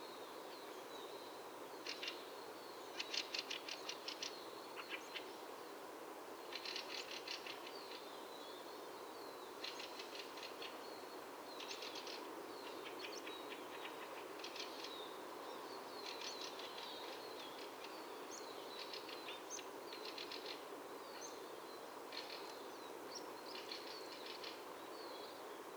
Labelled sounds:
Eurasian Siskin (Spinus spinus)